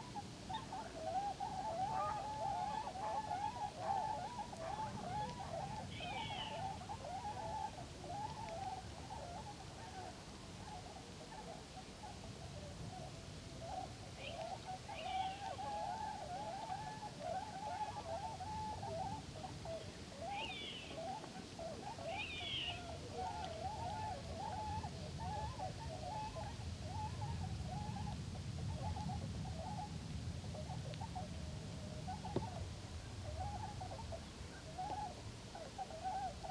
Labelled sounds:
Tundra Swan (Cygnus columbianus)
- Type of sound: nocturnal flight call